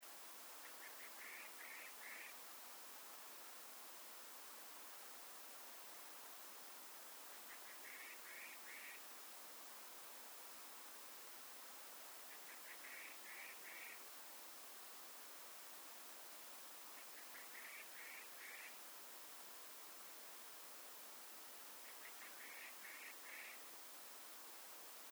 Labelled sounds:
Spot-breasted Parrotbill (Paradoxornis guttaticollis)
- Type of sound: call
- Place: Mount Victoria, Myanmar
- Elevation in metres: 2200
- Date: 2014-12-06 10:14